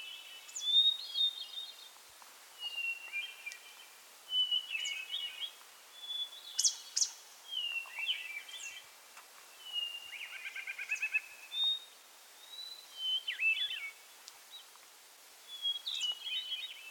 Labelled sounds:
Hermit Thrush (Catharus guttatus)